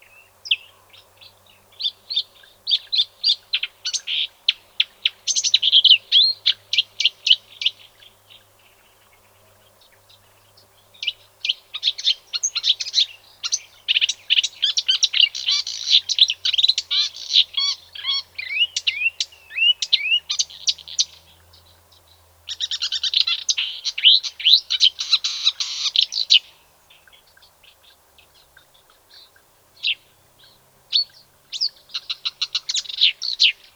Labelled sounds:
Marsh Warbler (Acrocephalus palustris)
- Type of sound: song